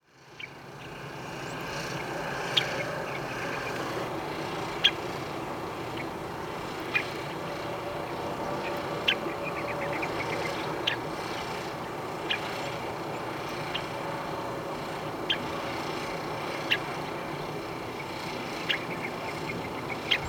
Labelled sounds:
Western Meadowlark (Sturnella neglecta)
- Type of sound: call
- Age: adult
- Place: Burlington WTP, Kit Carson Cty, Colorado, United States
- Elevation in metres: 1300
- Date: 2020-11-09 10:13
- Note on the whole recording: "chimp" call